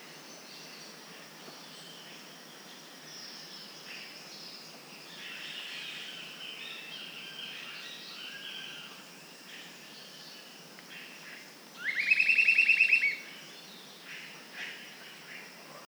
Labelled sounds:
Grey-hooded Attila (Attila rufus)
- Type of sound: alarm call